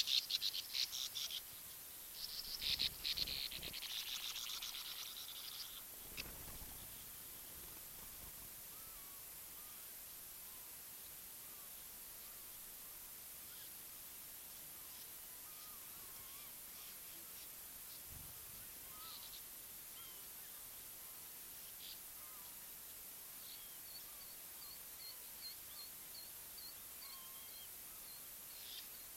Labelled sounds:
Sand Martin (Riparia riparia)